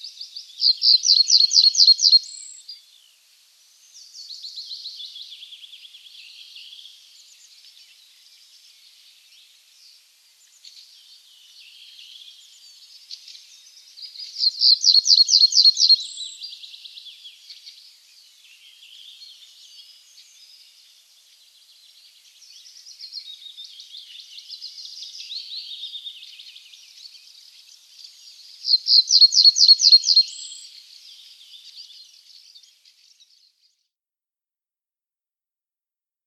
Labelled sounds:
Common Reed Bunting (Emberiza schoeniclus)
- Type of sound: song